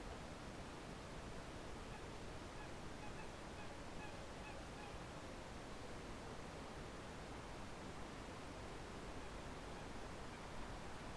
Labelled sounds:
Eurasian Coot (Fulica atra)
- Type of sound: nocturnal flight call
- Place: Great Britain (near Wallington), Greater London, England, United Kingdom
- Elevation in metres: 80
- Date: 2020-04-01 23:30